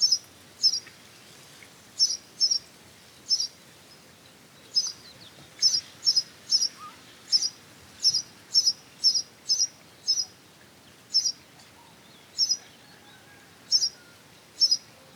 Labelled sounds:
House Sparrow (Passer domesticus)
- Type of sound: call